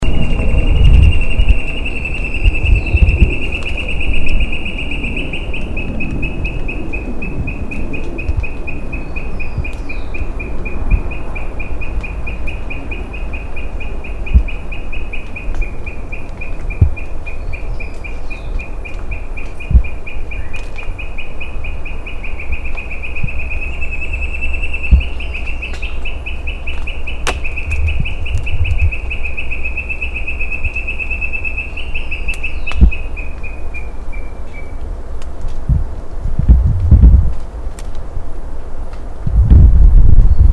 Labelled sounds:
Tyrannine Woodcreeper (Dendrocincla tyrannina)
- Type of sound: song
- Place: Municipio El Calvario (Meta), Colombia
- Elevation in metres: 2100
- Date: 2012-03-03 09:22